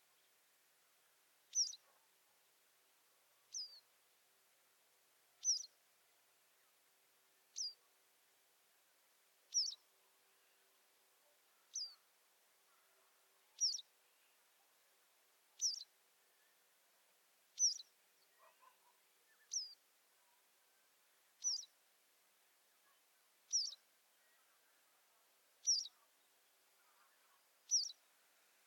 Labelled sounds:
Western Yellow Wagtail (Motacilla flava)
- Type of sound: alarm call